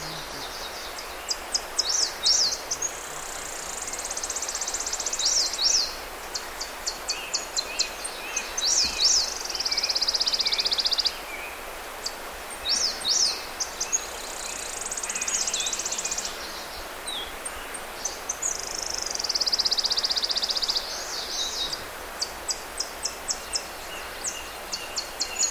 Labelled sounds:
Gansu Leaf Warbler (Phylloscopus kansuensis)
- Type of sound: song
- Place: Beishan National Forest Park, Haidong, Qinghai, China
- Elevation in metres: 3200
- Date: 2014-07-01 08:00